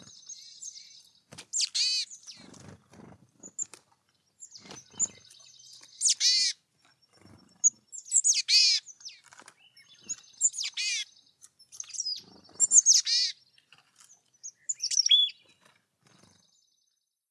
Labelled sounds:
Boreal Chickadee (Poecile hudsonicus)
- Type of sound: call